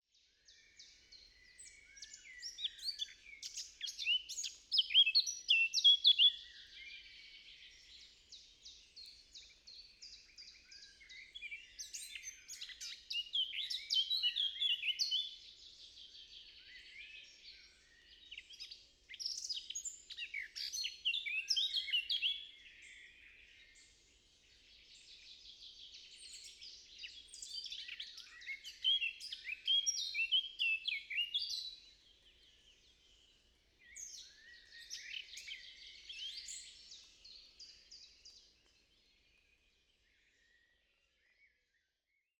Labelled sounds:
Eurasian Blackcap (Sylvia atricapilla)
- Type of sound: song
- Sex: male
- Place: Sauscholle, Ortenaukreis, Baden-Württemberg, Germany
- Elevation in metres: 150
- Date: 2023-05-06 09:17